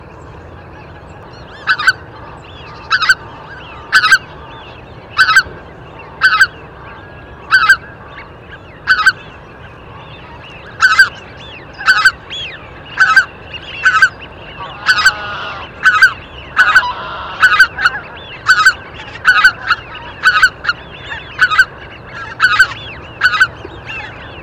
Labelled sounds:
Greater White-fronted Goose (Anser albifrons)
- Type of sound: call
- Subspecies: albifrons
- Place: Natuurgebied Willeskop. (near Oudewater), Oudewater, Utrecht, Netherlands
- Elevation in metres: 0
- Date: 2022-02-26 9:00